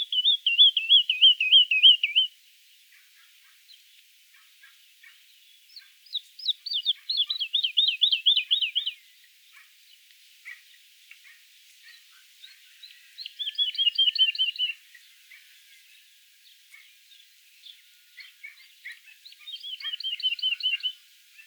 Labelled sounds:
Woodlark (Lullula arborea)
- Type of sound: song